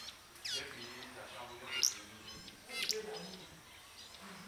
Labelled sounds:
Lesser Striped Swallow (Cecropis abyssinica)
- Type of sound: song
- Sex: male
- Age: adult
- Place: Yokadouma, Hotel elephant, Cameroon
- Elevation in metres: 550
- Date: 2019-03-17 07:00
- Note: Sme male as XC530160, some minutes later